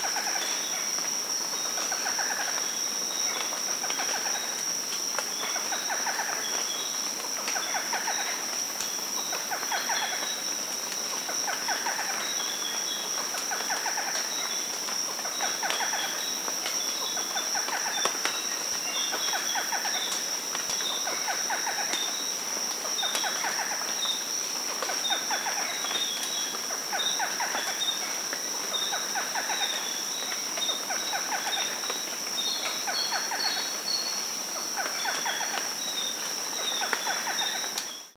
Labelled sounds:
Barred Forest Falcon (Micrastur ruficollis)
- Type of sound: call